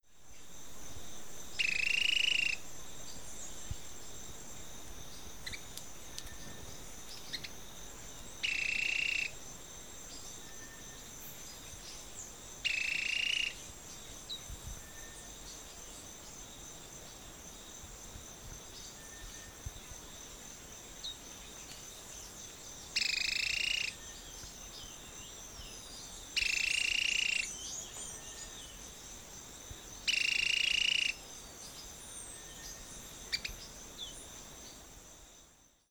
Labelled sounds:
Yellow Tyrannulet (Capsiempis flaveola)
- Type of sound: call, possible bill snapping
- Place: Sabalillo clearings, Peru
- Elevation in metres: 100
- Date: 2013-12-08 10:30
- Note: Habitat was regenerating scrub in old chacra/pasture on very nutrient poor soil